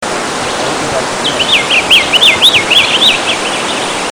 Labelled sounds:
Diademed Tanager (Stephanophorus diadematus)
- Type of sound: song
- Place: Brazil Faxinal do Bepe, Parque Nacional da Serra do Itajaí, Indaial, Santa Catarina, Brazil
- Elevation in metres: 500
- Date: 2009-11-24